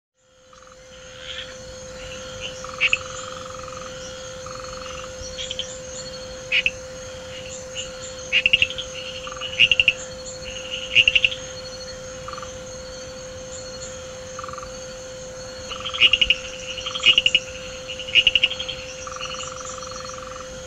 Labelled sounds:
Dendropsophus bifurcus
- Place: Los Rios, Montalvo, Ecuador
- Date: 1983-04-22 20:45
- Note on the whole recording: ID by Hoogmoed: Hyla bifurca